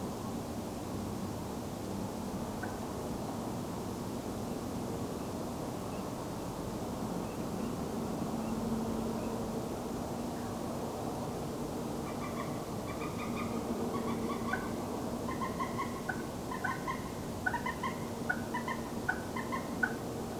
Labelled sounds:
Eurasian Teal (Anas crecca)
- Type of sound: nocturnal flight call
- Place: Moeskroen, Henegouwen, Waals Gewest, Belgium
- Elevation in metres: 30
- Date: 2020-04-06 02:42